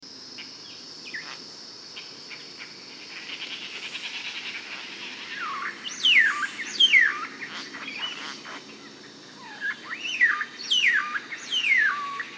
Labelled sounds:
Satin Bowerbird (Ptilonorhynchus violaceus)
- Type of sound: display
- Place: Witches Falls, Tamborine NP Qld, Australia
- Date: 2011-12-27 11:49